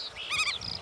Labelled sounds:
Black-tailed Godwit (Limosa limosa)
- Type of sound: alarm call, flight call
- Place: Gmina Poniec (near Pudliszki), Gostyń County, Greater Poland Voivodeship, Poland
- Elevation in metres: 90
- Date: 2022-06-11 08:14